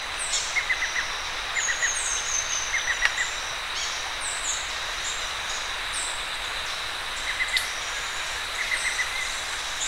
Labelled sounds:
Rufous-margined Antwren (Herpsilochmus rufimarginatus)
- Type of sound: call
- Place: Boa Nova humid area, Bahia, Brazil
- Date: 2004-02-06 09:00
- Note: ID certainty 90%. (Archiv. tape 309 side A track 12 seq. A)